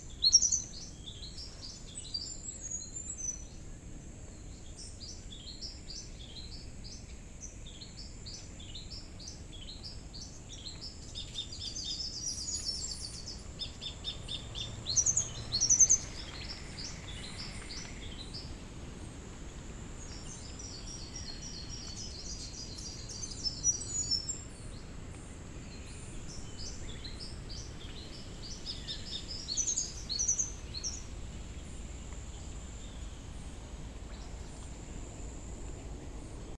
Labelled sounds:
Grey Fantail (Rhipidura albiscapa)
- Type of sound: call